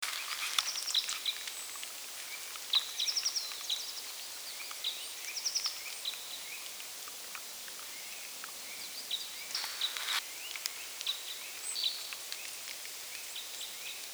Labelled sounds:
Red Crossbill (Loxia curvirostra)
- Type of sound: call
- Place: Widzieńsko, Western Pomerania, Poland
- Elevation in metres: 20
- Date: 2018-03-06 12:00